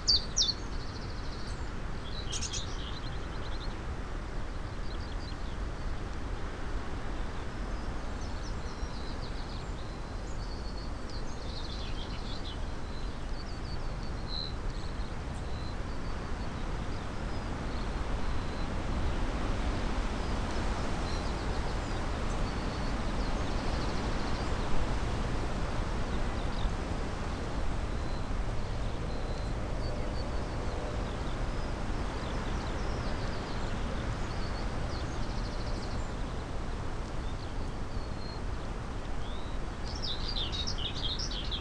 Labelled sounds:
Common Chiffchaff (Phylloscopus collybita)